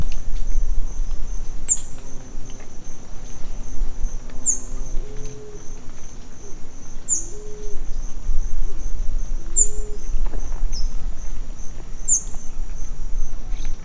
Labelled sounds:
Red-legged Honeycreeper (Cyanerpes cyaneus)
- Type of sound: song
- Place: c30 km N of Guayaramerin, Beni, BO, Bolivia
- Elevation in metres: 150
- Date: 2005-10-15 06:30
- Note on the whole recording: Habitat: Short stature dry forest. Weather: Overcast. Perch height: 10m. Distance to observer: 12m. Id-ed by: Voice+Sight. Sex of main vocalizer: Pair. Number vocalizing: 2